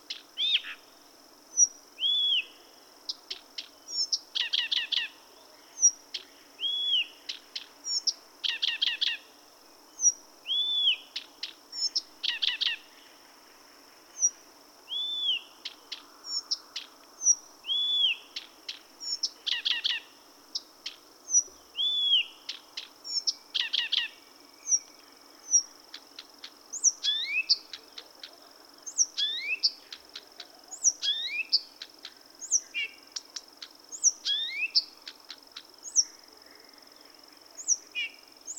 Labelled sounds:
Blyth's Reed Warbler (Acrocephalus dumetorum)